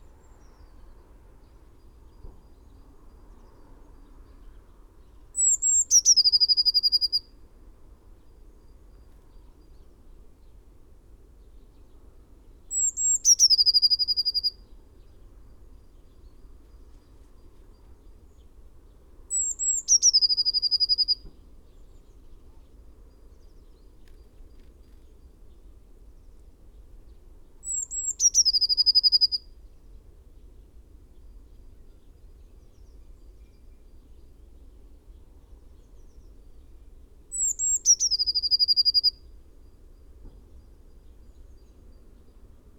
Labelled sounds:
Eurasian Blue Tit (Cyanistes caeruleus)
- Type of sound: song